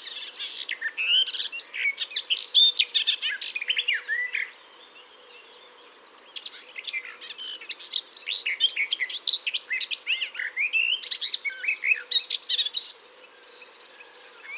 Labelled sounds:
Garden Warbler (Sylvia borin)
- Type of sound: song